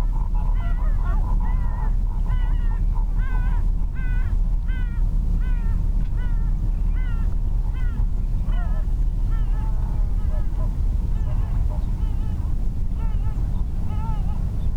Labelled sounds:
Yellow-legged Gull (Larus michahellis)
- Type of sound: flight call
- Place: Mas d'Agon, Camargue, France
- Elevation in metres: 0
- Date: 2023-07-20 09:00